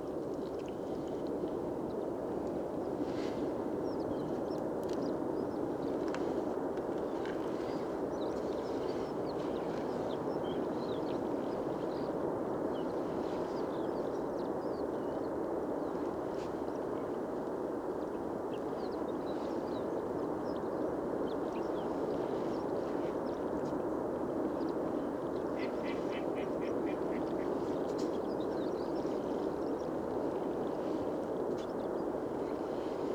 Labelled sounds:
Horned Lark (Eremophila alpestris)
- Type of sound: song